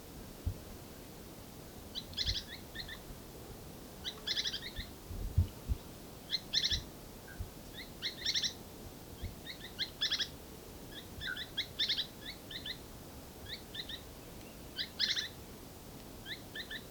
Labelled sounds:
Spix's Spinetail (Synallaxis spixi)